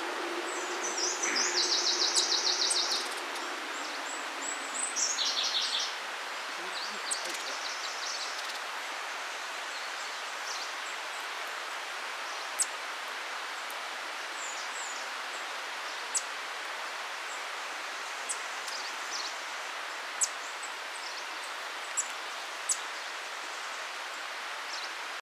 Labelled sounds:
Pere David's Tit (Poecile davidi)
- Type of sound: call